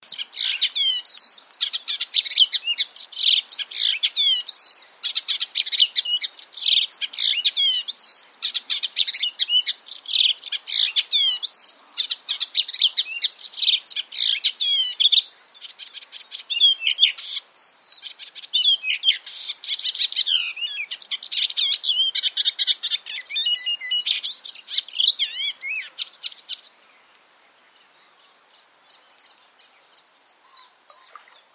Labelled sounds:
Icterine Warbler (Hippolais icterina)
- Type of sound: song
- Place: Oudewater, Oudewater, Utrecht, Netherlands
- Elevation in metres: 0
- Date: 2016-05-27 11:00
- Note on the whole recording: With mimics of House Sparrow (alarm), Reed Warbler, Jackdaw, Barn Swallow (alarm), Greater Spotted Woodpecker, Hobby, Song Trush, Starling (alarm)